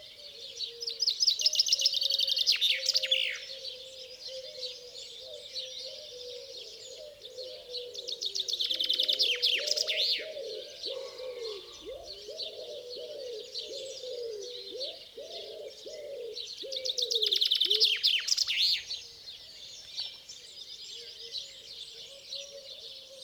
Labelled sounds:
Common Chaffinch (Fringilla coelebs)
- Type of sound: song